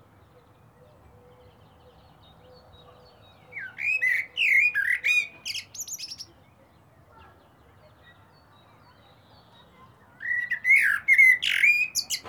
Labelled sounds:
Common Blackbird (Turdus merula)